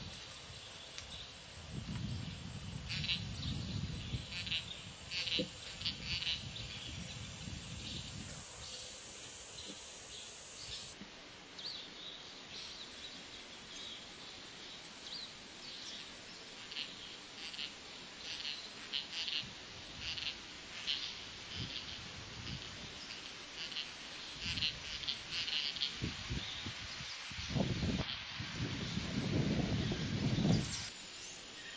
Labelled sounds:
Masked Tityra (Tityra semifasciata)
- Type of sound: call